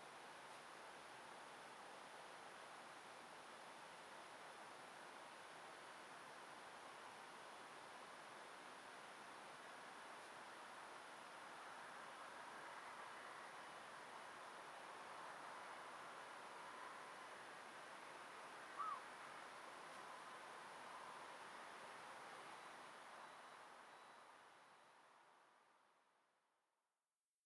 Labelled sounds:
Eurasian Bittern (Botaurus stellaris)
- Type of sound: nocturnal flight call